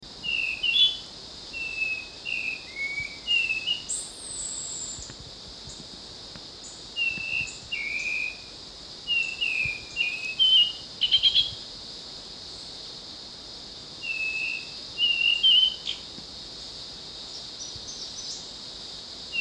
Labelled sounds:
Guadalcanal Thrush (Zoothera turipavae)
- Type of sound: song
- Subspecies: turipavae
- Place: Turipava to Mt Mbutohaina, Guadalcanal, Solomon Islands
- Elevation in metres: 1450
- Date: 1994-03-11
- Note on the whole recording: First field observation and recording of this taxon. GPS: Co-ordinates = Mt Mbutohaina